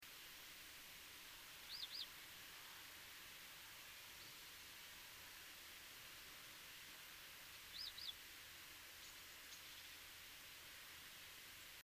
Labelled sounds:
Great Tit (Parus major)
- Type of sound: call
- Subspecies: major
- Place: Poland Warszawa, Wisła przy ul. Odkryta, Poland
- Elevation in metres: 80
- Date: 2012-11-30 15:00